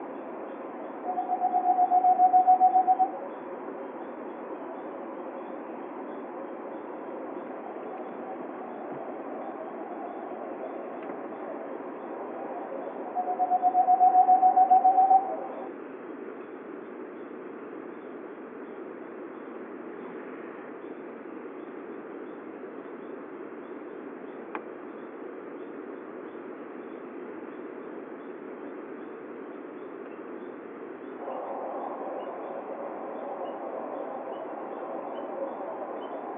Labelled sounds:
Moustached Antpitta (Grallaria alleni)
- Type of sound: song
- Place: Otun Quimbaya, Colombia
- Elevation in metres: 2000
- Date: 2017-01-12 08:30